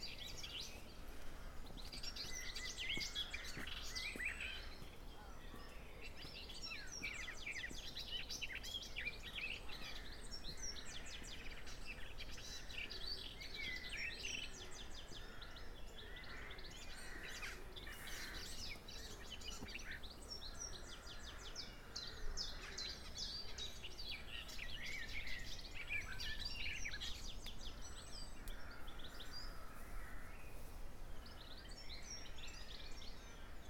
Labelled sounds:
Garden Warbler (Sylvia borin)
- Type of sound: song